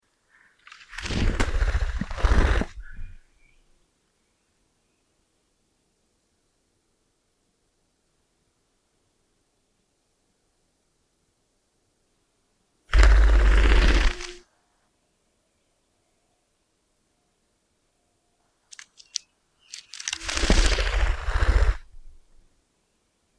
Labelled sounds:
Spruce Grouse (Canachites canadensis)
- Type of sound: display
- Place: Boot Cove Trail, Washington Co., Maine, United States
- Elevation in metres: 50
- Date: 2010-05-10 07:30
- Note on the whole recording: flight displays by a male bird; the quieter, two parted displays given as the bird flew from a perch about 6m high to the ground, increase in tempo given as the bird turned nearly vertical and beat its wings faster; the louder display given as the bird flew from the ground to a perch. Also note single note wing 'drum' at 59s and 1m37s; this sound given as the bird lifted both wings about 1/4 of the way and beat them against its sides; both times given from the ground